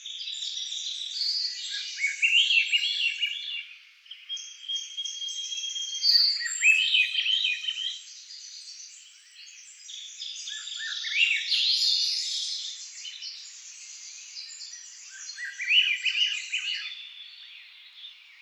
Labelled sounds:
Swainson's Thrush (Catharus ustulatus)
- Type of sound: song